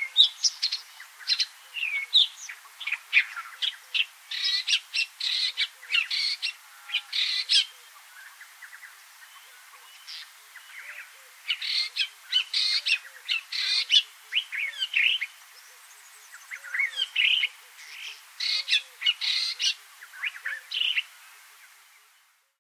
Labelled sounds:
Southern Fiscal (Lanius collaris)
- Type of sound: song
- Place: Alexandria district, Eastern Cape, South Africa
- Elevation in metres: 240
- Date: 2019-05-25 07:44
- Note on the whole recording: Calling from a high perch, with brief imitations including Terrestrial Brownbul and Fork-tailed Drongo